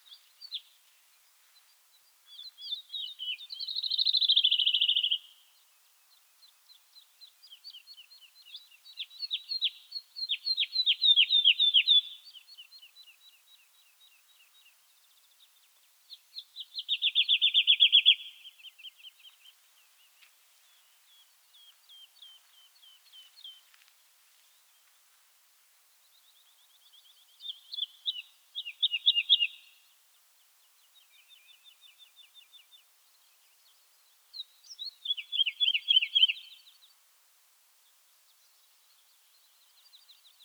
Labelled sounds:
Woodlark (Lullula arborea)
- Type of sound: song